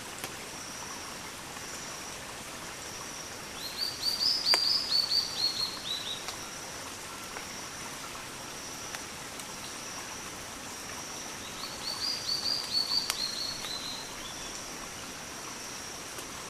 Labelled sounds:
Spot-backed Antbird (Hylophylax naevius)
- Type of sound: song